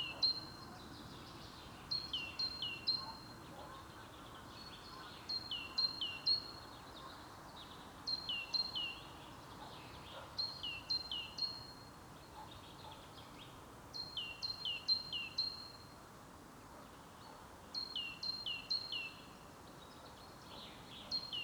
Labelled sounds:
Great Tit (Parus major)
- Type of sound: song